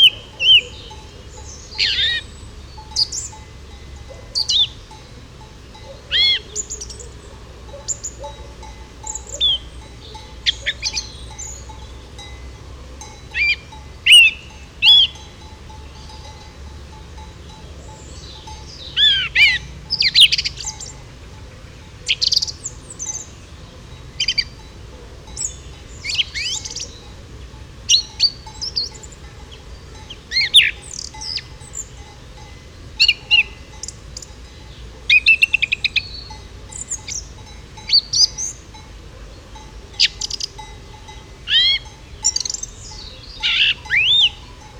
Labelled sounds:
Song Thrush (Turdus philomelos)
- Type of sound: song